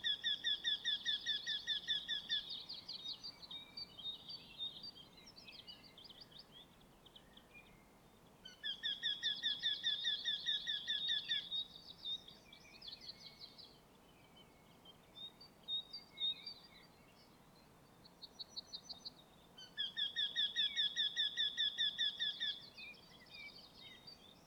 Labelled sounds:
Eurasian Wryneck (Jynx torquilla)
- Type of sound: song